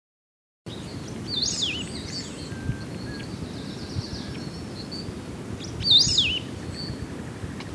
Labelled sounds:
Black-cowled Saltator (Saltator nigriceps)
- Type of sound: song
- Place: Loja: Bosque de Hanne, 2 km WSW Utuana, Ecuador
- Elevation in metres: 2550
- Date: 1991-03-14